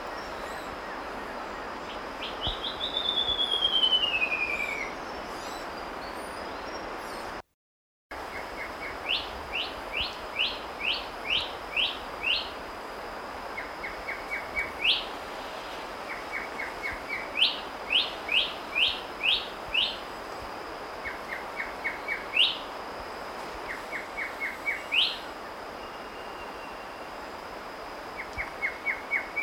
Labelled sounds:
Mountain Mouse-warbler (Origma robusta)
- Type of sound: song